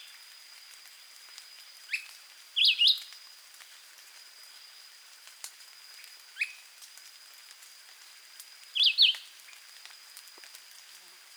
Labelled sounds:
Chivi Vireo (Vireo chivi)
- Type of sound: song